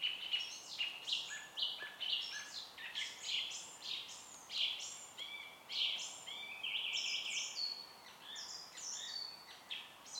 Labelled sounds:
Song Thrush (Turdus philomelos)
- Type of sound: song